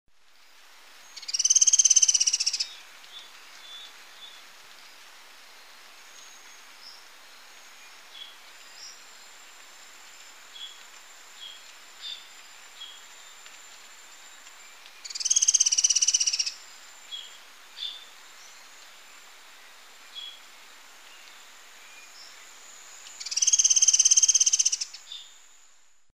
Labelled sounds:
Moss-backed Tanager (Bangsia edwardsi)
- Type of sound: alarm call, call, agitated calls or alarm calls
- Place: Esmeraldas: El Placer, Ecuador
- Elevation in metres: 650